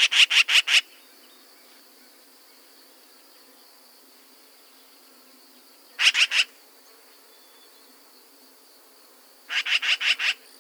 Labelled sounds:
Yellow-billed Magpie (Pica nuttalli)
- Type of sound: call